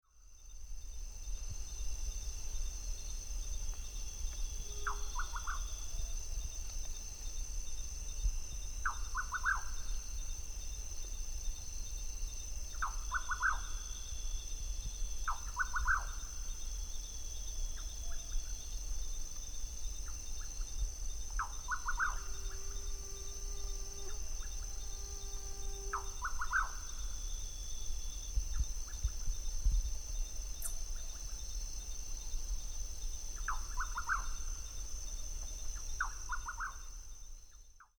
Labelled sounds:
Rufous Nightjar (Antrostomus rufus)
- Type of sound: song
- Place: Morro de Calzada, San Martin, Peru
- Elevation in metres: 950
- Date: 2008-10-28 18:45